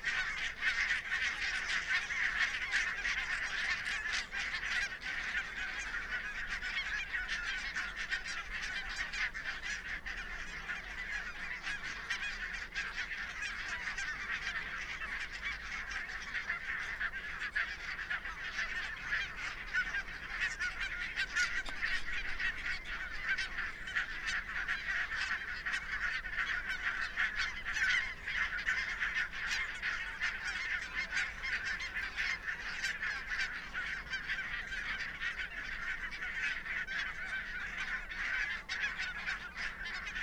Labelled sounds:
Barnacle Goose (Branta leucopsis)